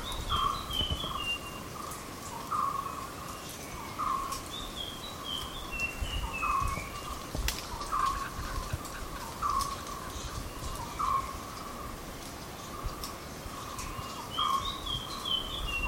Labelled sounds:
Puff-throated Babbler (Pellorneum ruficeps)
- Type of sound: call